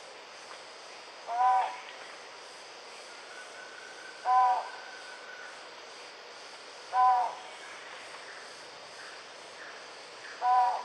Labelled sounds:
Broad-billed Motmot (Electron platyrhynchum)